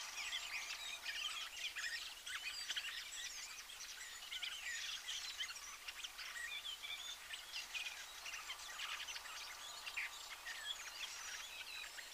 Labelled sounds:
Redwing (Turdus iliacus)